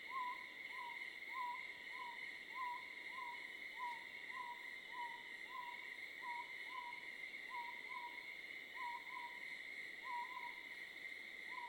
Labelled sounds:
Sao Tome Scops Owl (Otus hartlaubi)